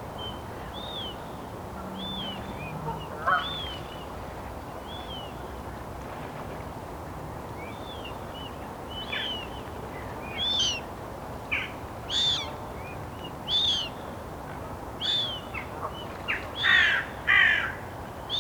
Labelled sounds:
Black-headed Gull (Chroicocephalus ridibundus)
- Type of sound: flight call